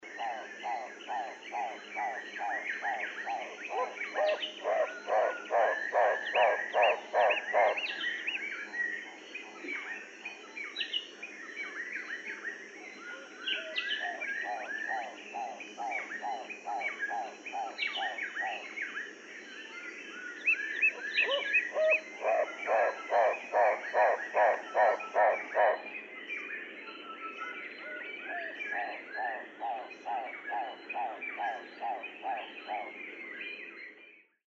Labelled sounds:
Livingstone's Turaco (Tauraco livingstonii)
- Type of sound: song
- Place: St Lucia area, Kwazulu-Natal, South Africa
- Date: 2014-11-02 05:30